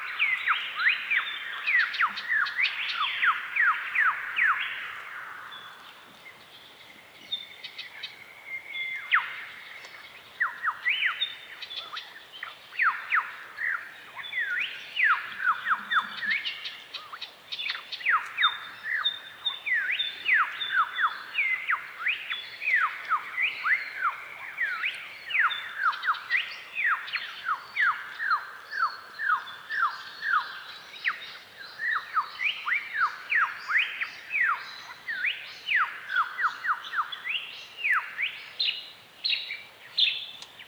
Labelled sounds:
Superb Lyrebird (Menura novaehollandiae)
- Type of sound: song